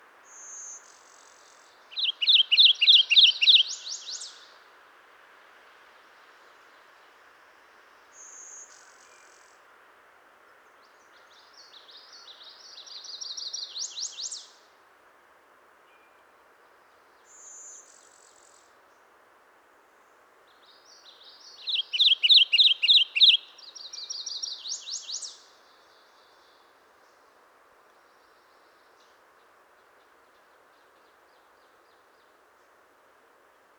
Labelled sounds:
Kentucky Warbler (Geothlypis formosa)
- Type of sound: song
- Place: John Muir Hiking and Biking Trail, Wisconsin, United States
- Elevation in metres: 266
- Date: 2012-05-11 10:00